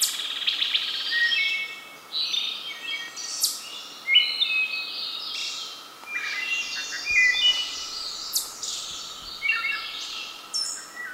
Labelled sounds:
Wood Thrush (Hylocichla mustelina)
- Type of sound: song